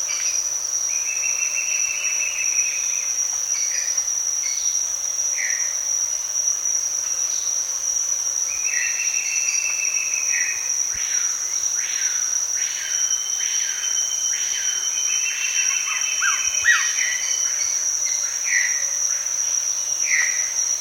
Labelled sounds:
Greyish Mourner (Rhytipterna simplex)
- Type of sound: song